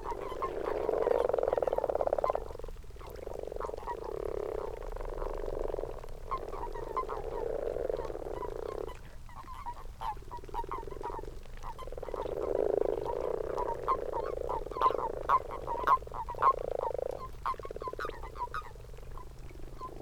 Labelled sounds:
Common Frog (Rana temporaria)
- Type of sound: advertisement call